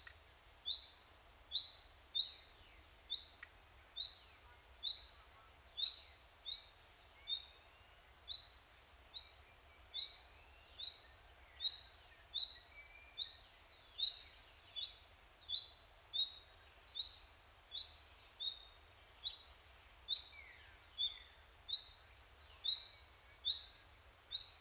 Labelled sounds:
Common Nightingale (Luscinia megarhynchos)
- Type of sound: call